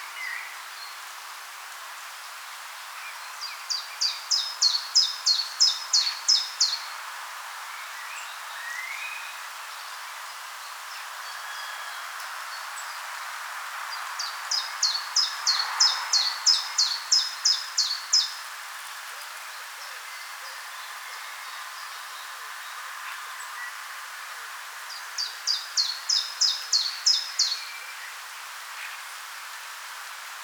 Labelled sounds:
Common Chiffchaff (Phylloscopus collybita)
- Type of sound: song